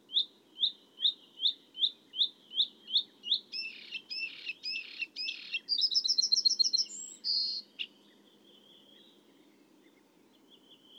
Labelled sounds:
Bluethroat (Luscinia svecica)
- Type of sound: song